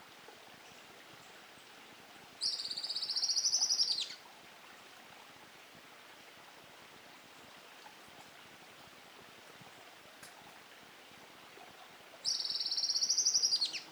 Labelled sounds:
Southern Bristle Tyrant (Pogonotriccus eximius)
- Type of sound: song
- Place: Irati, Irati, Paraná, Brazil
- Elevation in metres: 850
- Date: 2019-07-10 11:00